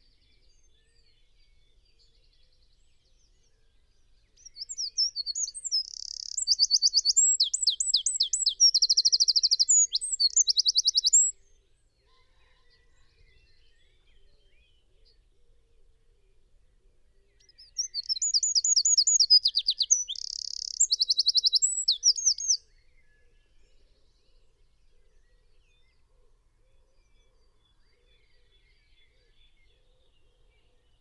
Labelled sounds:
Eurasian Wren (Troglodytes troglodytes)
- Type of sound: song